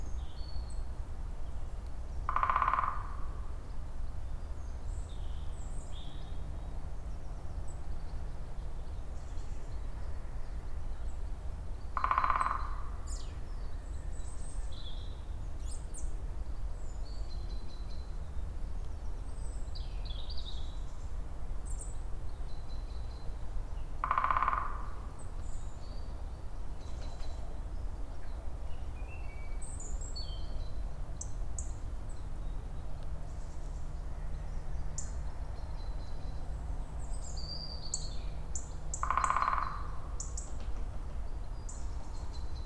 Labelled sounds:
Great Spotted Woodpecker (Dendrocopos major)
- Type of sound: drumming
- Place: Great Britain (near Costhorpe), Nottinghamshire, England, United Kingdom
- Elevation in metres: 40
- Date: 2021-01-24 09:00
- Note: Deciduous woodland